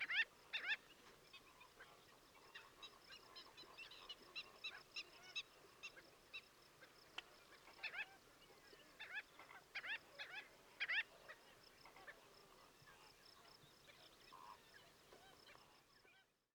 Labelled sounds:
Gull-billed Tern (Gelochelidon nilotica)
- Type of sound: call, flight call
- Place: La Mancha (near Miguel Esteban), Toledo, Castile-La Mancha, Spain
- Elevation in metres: 650
- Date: 2022-04-15 14:00